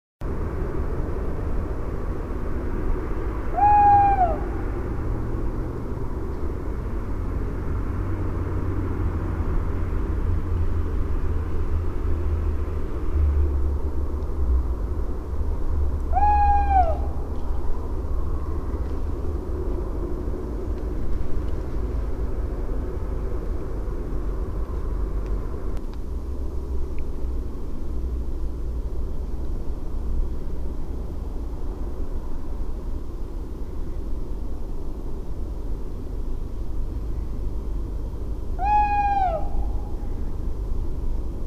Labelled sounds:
Tawny Owl (Strix aluco)
- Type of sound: song
- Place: Aas, Akershus, Norway
- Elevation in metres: 105
- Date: 2008-03-18 23:00